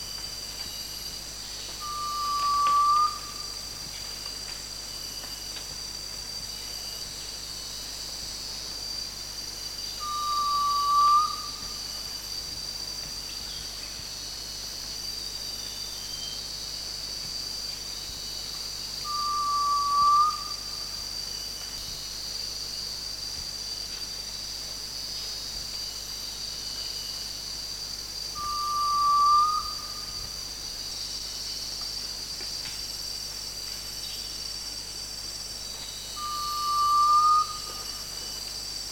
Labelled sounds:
Garnet Pitta (Erythropitta granatina)
- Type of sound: song
- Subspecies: coccinea
- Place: Jelebu District (near Simpang Pertang), Negeri Sembilan, Malaysia
- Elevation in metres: 130
- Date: 1988-04-14 11:15
- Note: One close to ground in old secondary forest with palms, rattans and fallen logs